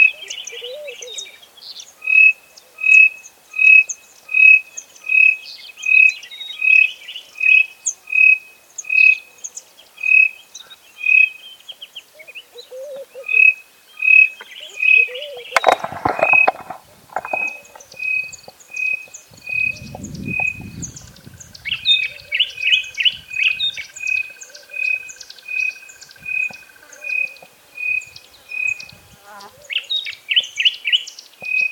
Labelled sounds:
Barred Wren-Warbler (Calamonastes fasciolatus)
- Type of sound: song
- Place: Maquassi Hills Local Municipality (near Wolmaransstad), Southern DC, North West, South Africa
- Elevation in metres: 1500
- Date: 2021-02-20 08:30